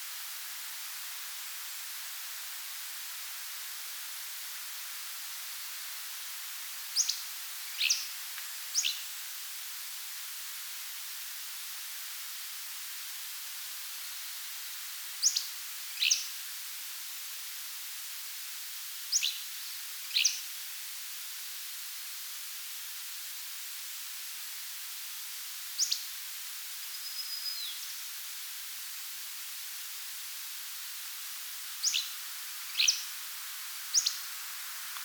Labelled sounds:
Hammond's Flycatcher (Empidonax hammondii)
- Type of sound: song